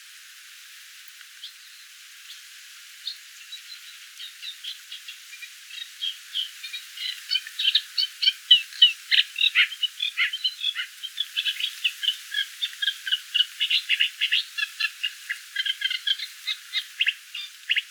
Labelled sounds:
Eurasian Reed Warbler (Acrocephalus scirpaceus)
- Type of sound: song
- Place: Braccagni, Grosseto, Italy
- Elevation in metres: 10
- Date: 2013-05-08 18:30